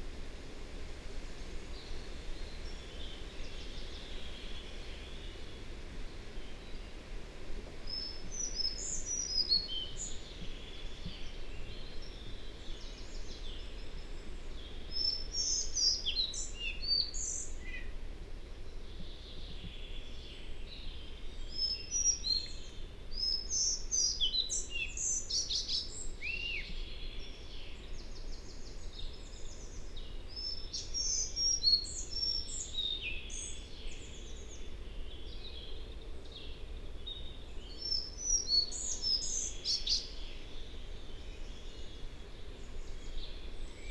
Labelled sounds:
Collared Flycatcher (Ficedula albicollis)